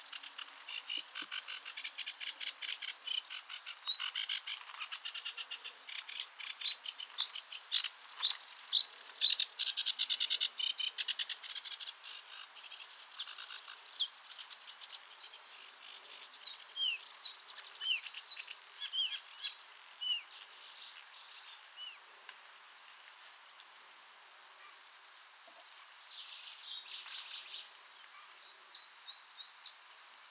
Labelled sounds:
Sedge Warbler (Acrocephalus schoenobaenus)
- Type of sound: call, song
- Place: Saint-Vigor-d'Ymonville, Seine-Maritime, Normandie, France
- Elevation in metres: 0
- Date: 2017-04-30 20:30
- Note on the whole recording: ZOOM H4N + Parabole